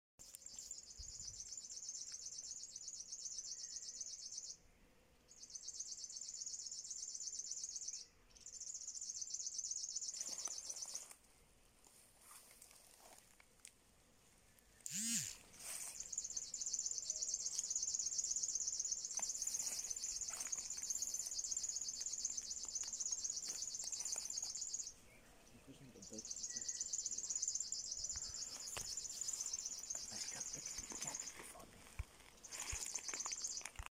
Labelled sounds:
River Warbler (Locustella fluviatilis)
- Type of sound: song
- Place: Serres, Central Macedonia, Decentralized Administration of Macedonia and Thrace, Greece
- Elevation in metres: 45
- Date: 2022-05-08 08:00